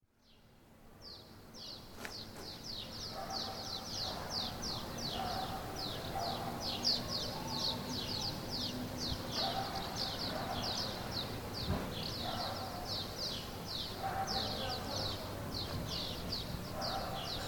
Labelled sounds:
Common House Martin (Delichon urbicum)
- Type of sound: call
- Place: Fara San Martino, Provincia di Chieti, Abruzzo, Italy
- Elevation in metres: 440
- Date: 2022-08-16 06:00
- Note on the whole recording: Flying over the rooftops in the town of Fara